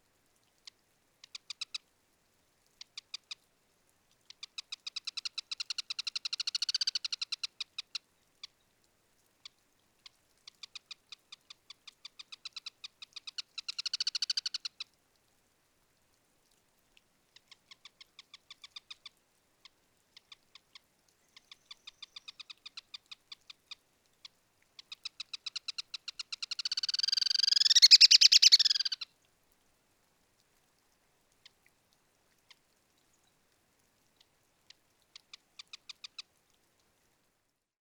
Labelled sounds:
Royal Cinclodes (Cinclodes aricomae)
- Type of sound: song